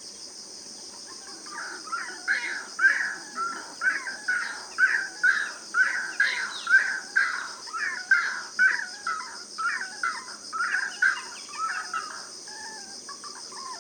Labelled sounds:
Pale-vented Bush-hen (Amaurornis moluccana)
- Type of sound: call